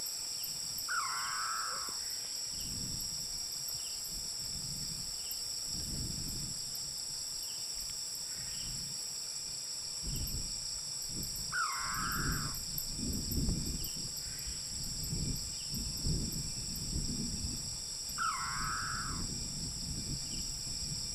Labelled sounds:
Palawan Frogmouth (Batrachostomus chaseni)
- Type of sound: call
- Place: Road to Barton, forest, Philippines
- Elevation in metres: 140
- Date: 2023-04-23 19:00